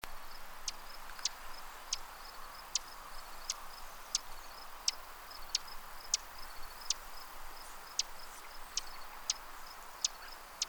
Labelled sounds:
Lincoln's Sparrow (Melospiza lincolnii)
- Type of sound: perched Recorded on a Marantz PMD661 recorder using a Sennheiser ME66 microphone. playback-used:no